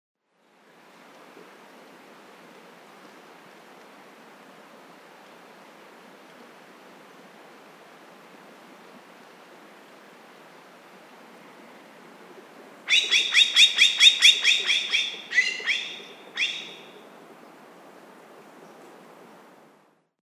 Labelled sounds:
Unicolored Jay (Aphelocoma unicolor)
- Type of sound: call